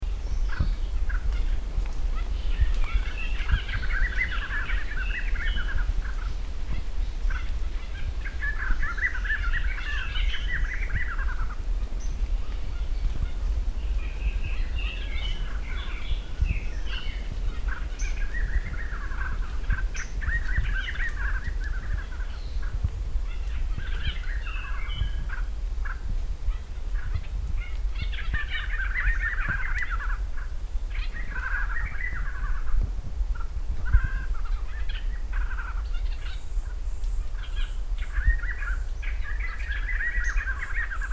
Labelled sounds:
Cameroon Greenbul (Arizelocichla montana)
- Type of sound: song
- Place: Ndop, Ngo-Ketunjia, Northwest, Cameroon
- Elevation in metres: 2123
- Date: 2012-11-29 18:00
- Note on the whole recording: Forest